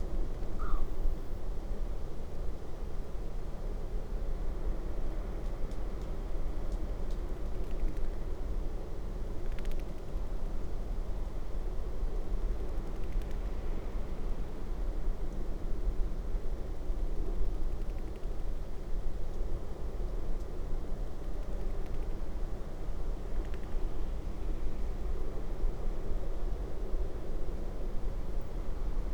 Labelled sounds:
Eurasian Bittern (Botaurus stellaris)
- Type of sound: nocturnal flight call
- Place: Kilnsea, East Riding of Yorkshire, England, United Kingdom
- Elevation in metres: 0
- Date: 2021-09-04 23:11
- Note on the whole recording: Nocturnal flight call from a flyover bird, 3 calls of this scarce bird in the area with just 25 previous records, this being the second on a nocturnal recording, the first went on to linger in the area, but this one was never seen afterwards so presumably flew straight through